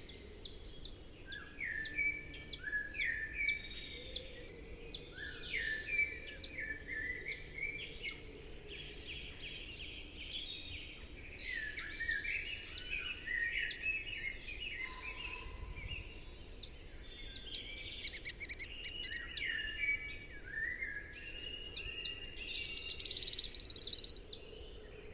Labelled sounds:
Wood Warbler (Phylloscopus sibilatrix)
- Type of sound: song